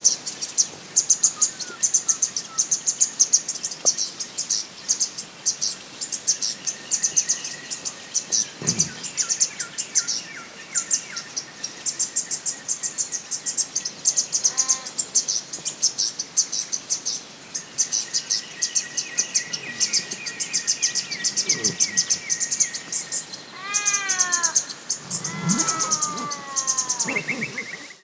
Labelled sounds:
Yellow Thornbill (Acanthiza nana)
- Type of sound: call
- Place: Stackpoole Nature Reserve, Goolgowi, New South Wales, Australia
- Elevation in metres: 140
- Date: 2014-09-29 06:00